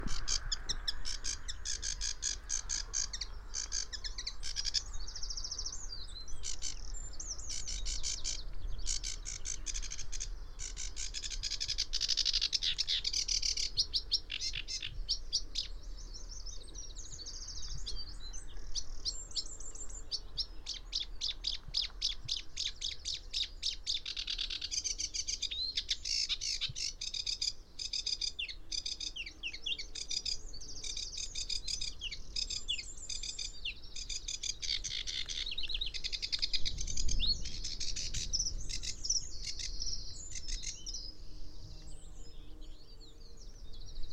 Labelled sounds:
Sedge Warbler (Acrocephalus schoenobaenus)
- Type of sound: imitation, song
- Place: Derrynafinnia, County Cork, Ireland
- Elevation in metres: 10
- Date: 2021-05-02 10:00